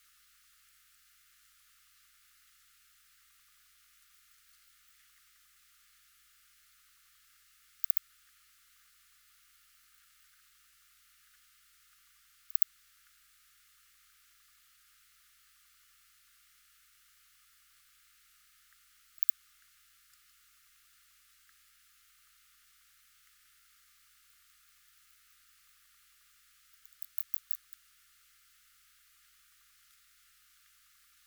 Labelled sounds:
Dodecanese Bright Bush-cricket (Poecilimon deplanatus)
- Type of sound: calling song, female song
- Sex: female, male
- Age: adult
- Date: 2005-06-02
- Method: studio recording
- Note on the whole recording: original filename: PODE0515.wav, Stereo M+M. Rivalengesang, 1 kHz HP